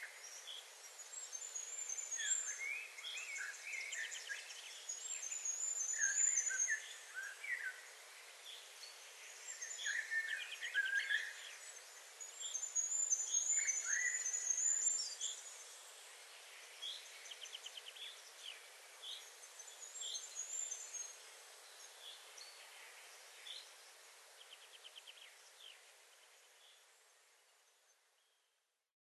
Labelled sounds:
Greater Spotted Eagle (Clanga clanga)
- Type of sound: call